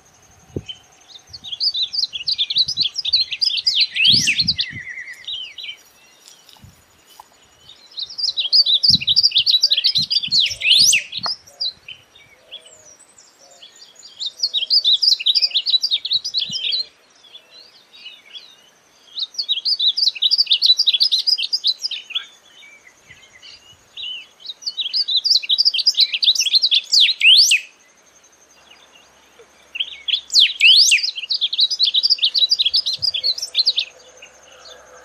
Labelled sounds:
Glaucous-blue Grosbeak (Cyanoloxia glaucocaerulea)